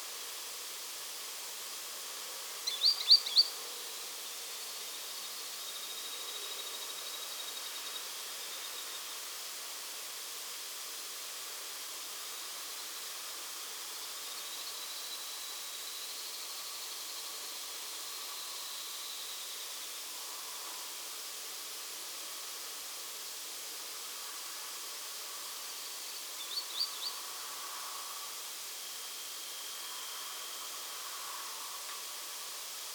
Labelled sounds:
Green Sandpiper (Tringa ochropus)
- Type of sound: nocturnal flight call
- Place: Premià de Mar, Spain
- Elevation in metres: 0
- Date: 2021-07-12 03:00